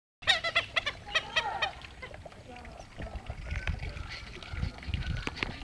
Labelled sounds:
Common Gallinule (Gallinula galeata)
- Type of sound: song
- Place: Lagoa do finado Armando Machado, localizada entre o Alto Humaitá e Alto Fonseca no centro de Pão de Açúcar -Alagoas-Brasil., Brazil
- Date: 2012-03-13 07:17
- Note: Gravado na lagoa do finado Armando Machado, localizada entre o Alto Humaitá e Alto Fonseca no centro de Pão de Açúcar -Alagoas-Brasil